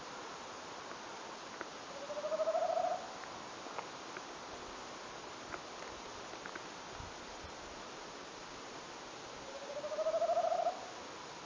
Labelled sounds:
Tawny Owl (Strix aluco)
- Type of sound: call
- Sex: male
- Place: La Teste-de-Buch, Gironde, Aquitaine, France
- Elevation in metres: 50
- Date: 2014-11-21 19:30
- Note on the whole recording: Pine-wood, near habitations. Male song, female calls (not in the record)